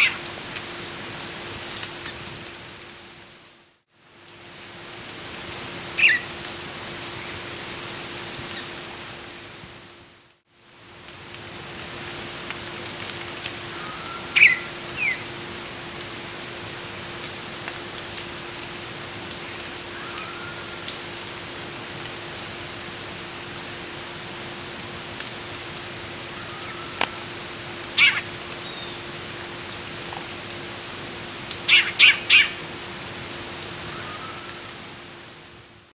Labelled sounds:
White-edged Oriole (Icterus graceannae)
- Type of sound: song